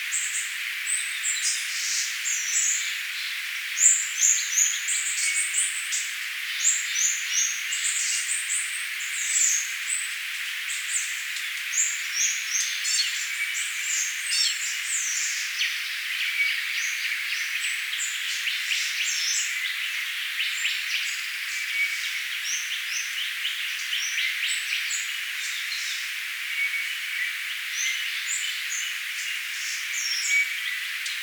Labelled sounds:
Grey Cuckooshrike (Ceblepyris caesius)
- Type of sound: call